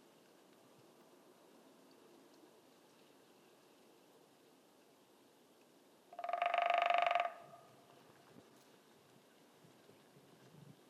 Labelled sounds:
Arizona Woodpecker (Leuconotopicus arizonae)
- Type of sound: drumming